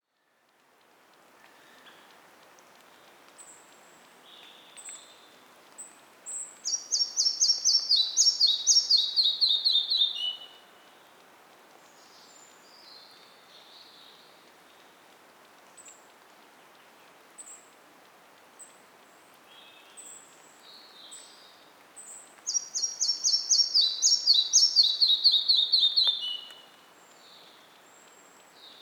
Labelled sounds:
Red-breasted Flycatcher (Ficedula parva)
- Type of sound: song
- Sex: male
- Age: adult
- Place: Bielsko-Biała (near Bielsko-Biala), Bielsko-Biała, Silesian Voivodeship, Poland
- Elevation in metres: 500
- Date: 2022-05-08 10:25
- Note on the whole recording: Mixed mountain forest, after rain, ME 66, Tascam DR-100 MK III